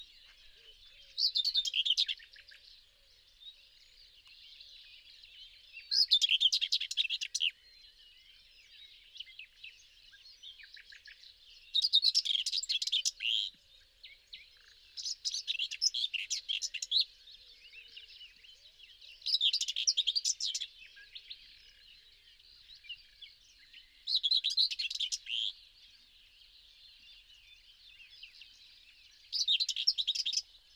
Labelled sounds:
Common Whitethroat (Curruca communis)
- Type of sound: song
- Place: Saint-Michel-en-Brenne, Indre, Centre-Val de Loire, France
- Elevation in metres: 90
- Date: 2017-06-18 06:19